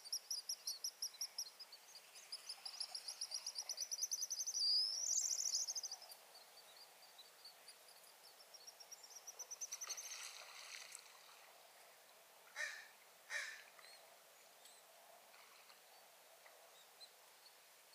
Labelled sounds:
Pigeon Guillemot (Cepphus columba)